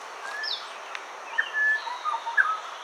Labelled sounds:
Black-bellied Wren (Pheugopedius fasciatoventris)
- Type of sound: song
- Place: Radisson Summit Hotel, Panamá, Panama
- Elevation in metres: 110
- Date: 2018-03-25 07:15